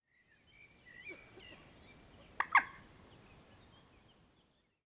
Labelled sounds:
Common Moorhen (Gallinula chloropus)
- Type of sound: call
- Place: Gmina Wyry (near Wyry), Powiat mikołowski, śląskie, Poland
- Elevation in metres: 260
- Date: 2020-05-09 18:49